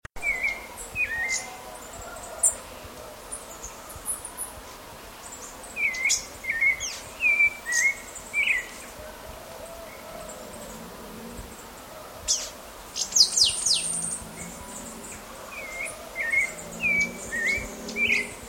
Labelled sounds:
Pale-vented Thrush (Turdus obsoletus)
- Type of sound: song
- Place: La Mesa, Cocle Province, Panama
- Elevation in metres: 630
- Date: 2008-07-21 10:00